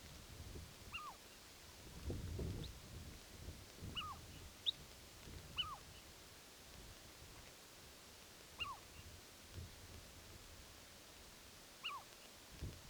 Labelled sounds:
Little Owl (Athene noctua)
- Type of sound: nocturnal flight call
- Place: Chandmani, Khovd, Mongolia
- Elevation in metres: 3200
- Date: 2022-08-26 06:00